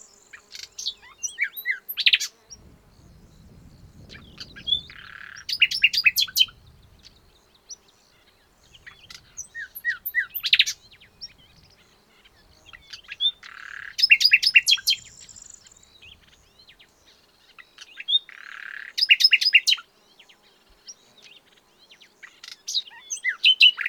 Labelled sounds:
Common Nightingale (Luscinia megarhynchos)
- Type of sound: song